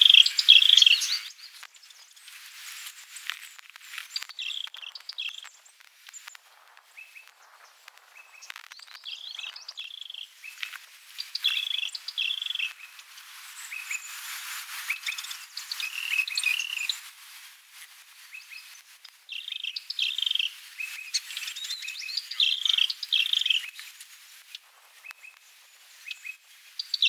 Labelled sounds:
Red-capped Robin (Petroica goodenovii)